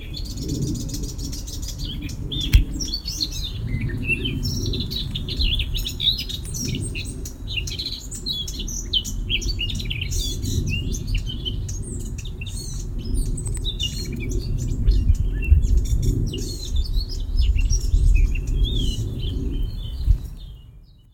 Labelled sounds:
Eurasian Blackcap (Sylvia atricapilla)
- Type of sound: song